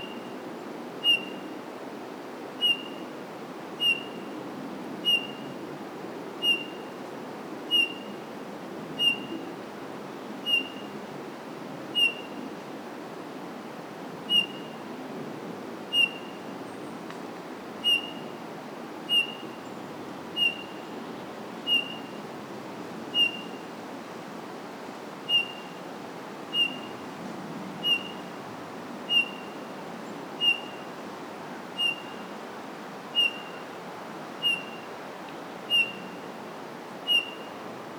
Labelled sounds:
Eurasian Bullfinch (Pyrrhula pyrrhula)
- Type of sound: call